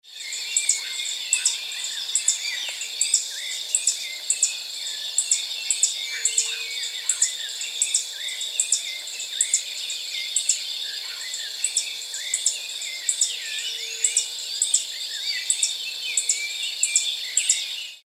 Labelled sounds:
Green-crowned Plovercrest (Stephanoxis lalandi)
- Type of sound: song
- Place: San Rafael-Hostettler, Itapua, Paraguay
- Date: 2001-11-15